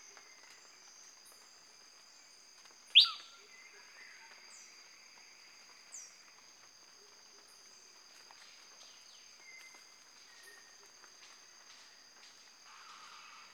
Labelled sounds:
Riverside Wren (Cantorchilus semibadius)
- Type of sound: call